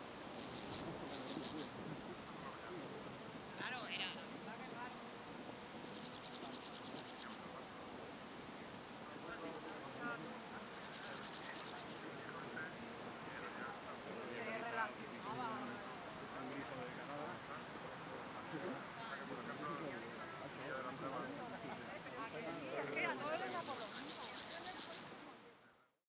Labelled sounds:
Uhagon's Grasshopper (Omocestus uhagonii)
- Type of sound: courtship song